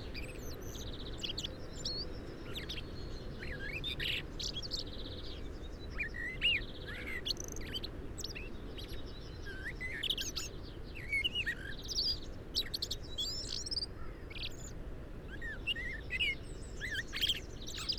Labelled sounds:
Common Blackbird (Turdus merula)
- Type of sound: song